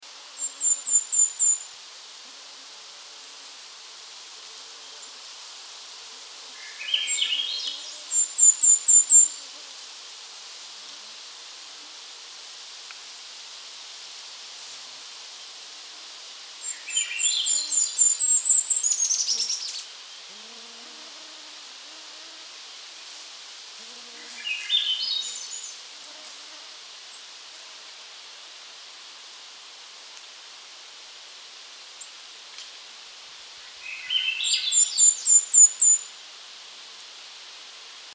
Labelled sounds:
Golden-crowned Kinglet (Regulus satrapa)
- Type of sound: song
- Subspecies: apache
- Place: Off Route 3 north of Willow, Matanuska-Susitna, Alaska, United States
- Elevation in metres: 50
- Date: 2015-05-28 14:37